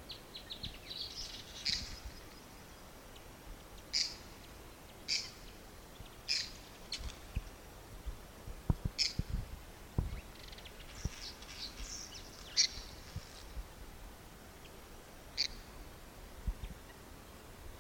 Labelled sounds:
Whiskered Tern (Chlidonias hybrida)
- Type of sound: call